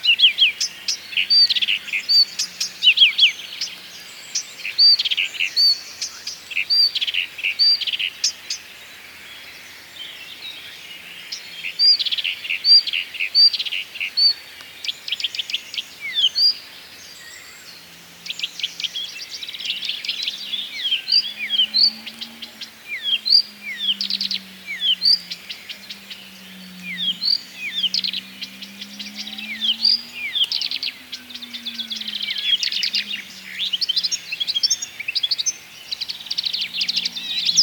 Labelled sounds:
Blyth's Reed Warbler (Acrocephalus dumetorum)
- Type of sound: song